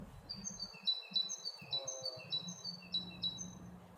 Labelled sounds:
Great Tit (Parus major)
- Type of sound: song
- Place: Arrondissement de l'Haÿ-les-Roses (near Rungis), Val-de-Marne, Île-de-France, France
- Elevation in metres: 70
- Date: 2022-04-10 19:37